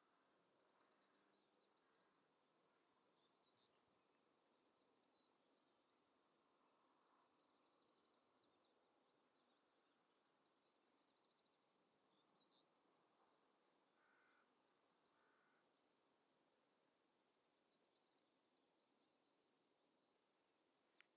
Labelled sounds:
Yellowhammer (Emberiza citrinella)
- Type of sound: song